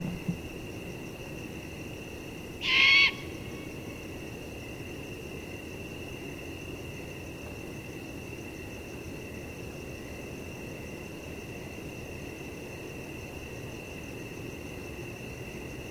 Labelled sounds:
Great Horned Owl (Bubo virginianus)
- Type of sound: begging call
- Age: juvenile
- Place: East Loma Alta Drive, Altadena, Los Angeles County, California, United States
- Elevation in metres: 460
- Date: 2016-09-10 00:57
- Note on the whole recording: Begging calls by HY birds recorded at a range of about 50 meters. Recorded in a suburban area adjacent to extensive chaparral. Equipment: Sony PCM-M10, Sennheiser ME62, and a 22 inch Telinga dish. Modifications to the file: none